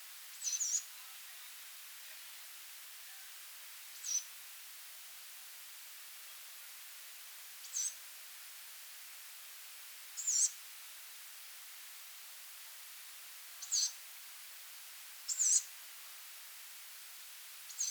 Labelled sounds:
Tawny Owl (Strix aluco)